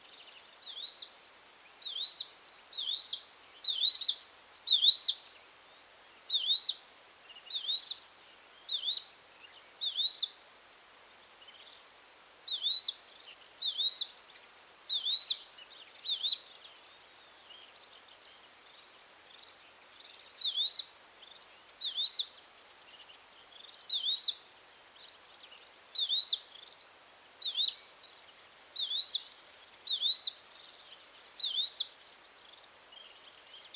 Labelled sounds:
Crested Lark (Galerida cristata)
- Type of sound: alarm call
- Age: adult
- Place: Córdoba (near Santa Cruz), Córdoba, Andalucía, Spain
- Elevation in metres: 280
- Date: 2022-07-06
- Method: in the hand